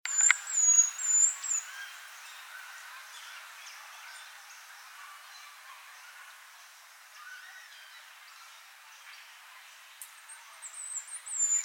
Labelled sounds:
African Spotted Creeper (Salpornis salvadori)
- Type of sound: song
- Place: Awassa, Sidama, Southern Nations, Nationalities, and People's Region, Ethiopia
- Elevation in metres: 1700
- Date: 2015-01-19 15:39